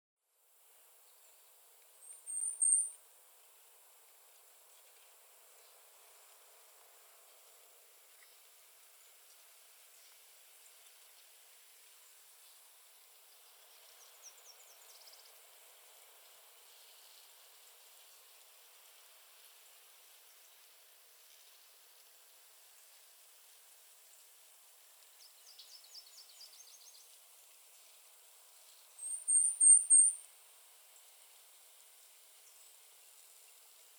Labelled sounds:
Cape May Warbler (Setophaga tigrina)
- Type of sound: song
- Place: Sax-Zim Bog, St. Louis Co., Minnesota, United States
- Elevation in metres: 400
- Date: 2011-05-27 08:33